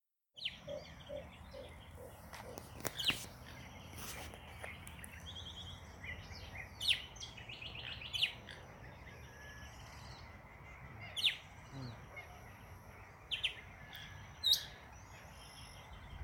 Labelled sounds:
Black-backed Bittern (Ixobrychus dubius)
- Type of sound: call
- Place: Herdsman, City of Stirling, Western Australia, Australia
- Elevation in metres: 10
- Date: 2020-10-01 18:30
- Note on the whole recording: Recording not modified significantly, except for some removal of background noise. Bird in dense reeds, not seen but recordist is familiar with the call. Sun had already set, getting darker